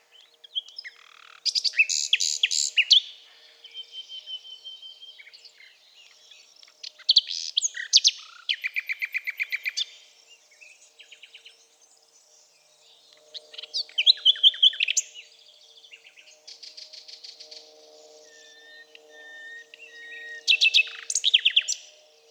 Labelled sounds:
Common Nightingale (Luscinia megarhynchos)
- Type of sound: song